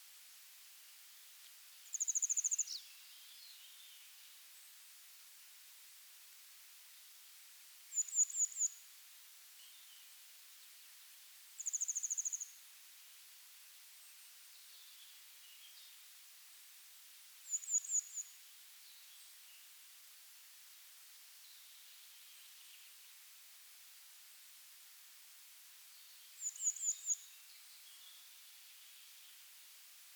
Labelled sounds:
Grey Wagtail (Motacilla cinerea)
- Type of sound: song
- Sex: male
- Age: adult
- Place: Gmina Łabowa (near Łosie), nowosądecki, Małopolskie, Poland
- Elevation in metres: 700
- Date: 2021-07-10 16:30